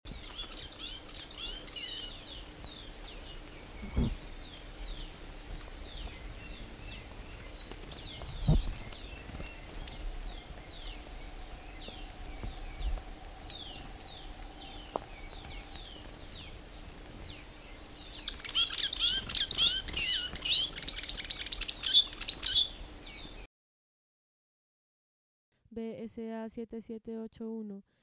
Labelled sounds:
Scarlet-bellied Mountain Tanager (Anisognathus igniventris)
- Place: La Cristalina, Colombia
- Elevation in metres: 3100
- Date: 2002-02-22